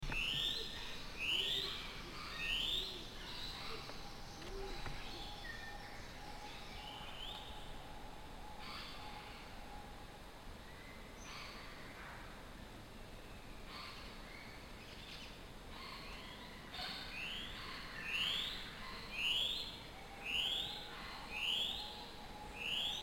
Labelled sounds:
Spectacled Monarch (Symposiachrus trivirgatus)
- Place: Upper Duroby, Tweed Shire Council, New South Wales, Australia
- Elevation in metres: 140
- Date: 2021-01-27 08:30
- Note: A bird calling from a rainforest gully where a creek crosses the road